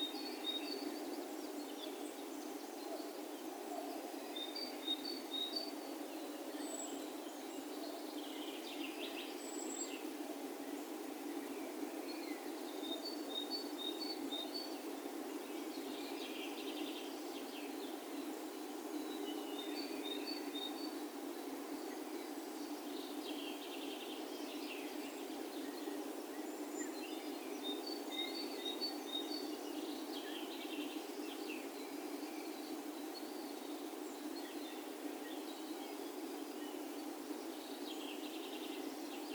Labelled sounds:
European Robin (Erithacus rubecula)
- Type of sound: song